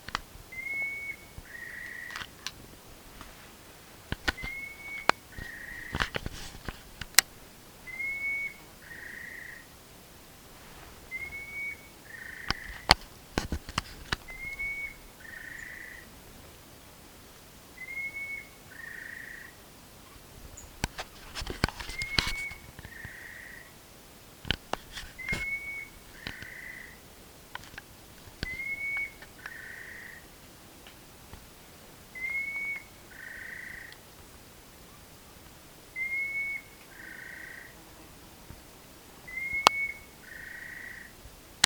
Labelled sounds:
Muisca Antpitta (Grallaria rufula)
- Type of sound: alarm call